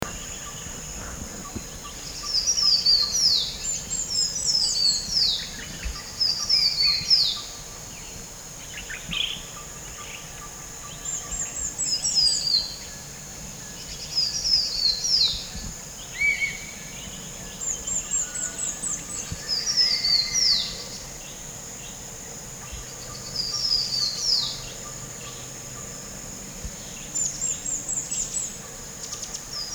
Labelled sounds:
Green Iora (Aegithina viridissima)
- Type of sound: song
- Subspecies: viridissima
- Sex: male
- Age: adult
- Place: Sukau, Lower Kinabatangan River, Sabah, Borneo, Malaysia
- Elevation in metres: 10
- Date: 2022-06-01 06:00